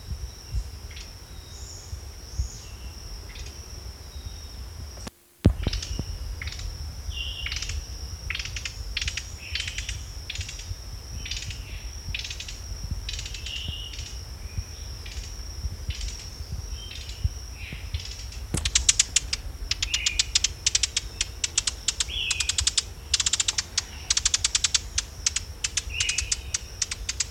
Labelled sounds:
Grey-breasted Wood Wren (Henicorhina leucophrys)
- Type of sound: call